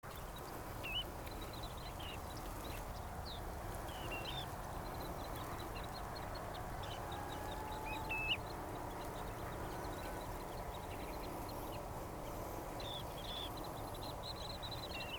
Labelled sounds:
Common Ringed Plover (Charadrius hiaticula)
- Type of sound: call
- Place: Novocheboksarsk, gorod Novocheboksarsk, Chuvashia, Russian Federation
- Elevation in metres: 60
- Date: 2013-09-14 10:30